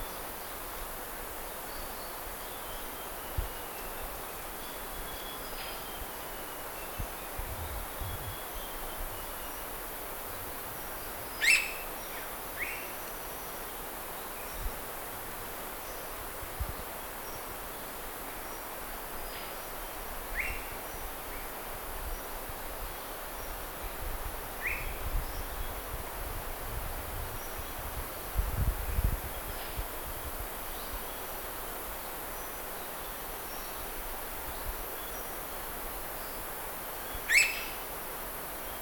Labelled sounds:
Wetar Figbird (Sphecotheres hypoleucus)